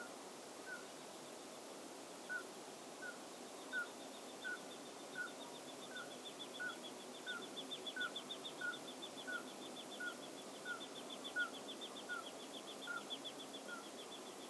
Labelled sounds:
Common Scoter (Melanitta nigra)